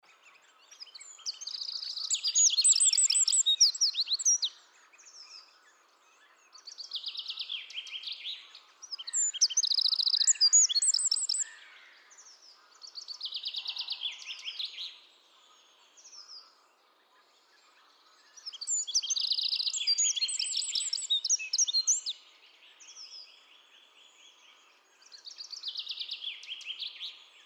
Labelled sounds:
Eurasian Wren (Troglodytes troglodytes)
- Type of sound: song
- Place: Hjälstaviken, Enköping, Sweden
- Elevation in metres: 0
- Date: 2022-03-24 08:00